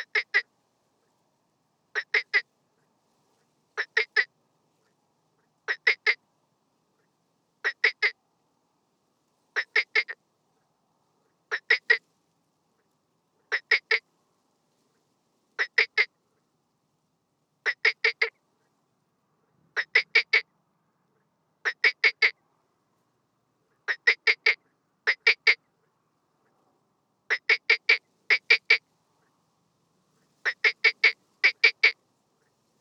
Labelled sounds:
Balkan frog (Pelophylax kurtmuelleri)
- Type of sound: advertisement call